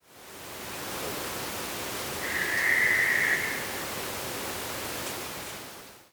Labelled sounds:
Western Barn Owl (Tyto alba)
- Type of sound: flight call, nocturnal flight call
- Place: Santa Maria, Mato Santo Espírito(near Tavira), Tavira, Faro, Portugal
- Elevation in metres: 30
- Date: 2020-04-07 00:04
- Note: NFC - Nocturnal Flight Call Remote Station (records made during the night to detect nocturnal migrant birds) Recorder: Zoom H1n Windscreen: Zoom WSU-1 Editing: Audacity (High-pass filter 1250Hz/6dB, sound normalized to -3dB)